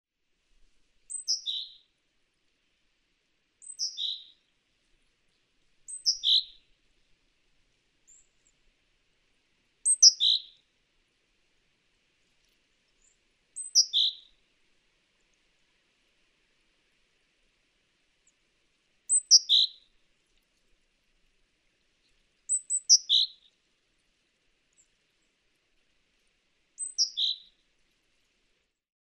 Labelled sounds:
Great Tit (Parus major)
- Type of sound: alarm call
- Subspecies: major
- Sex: male
- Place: Gmina Sztabin (near Wilkownia), augustowski, podlaskie, Poland
- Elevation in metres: 130
- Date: 2018-03-25 11:00